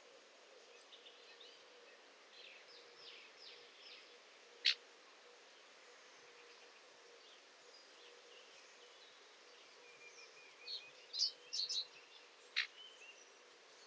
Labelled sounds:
Eurasian Reed Warbler (Acrocephalus scirpaceus)